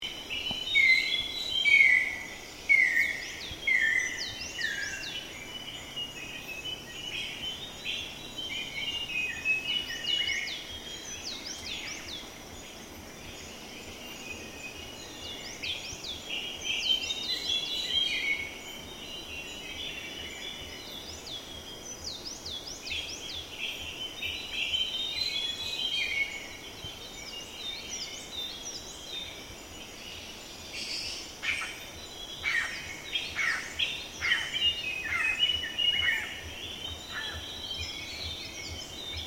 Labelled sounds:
Spotted Wood Kingfisher (Actenoides lindsayi)
- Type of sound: song
- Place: Negros; Mt. Canlaon, Philippines
- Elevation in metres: 800
- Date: 2010-05-04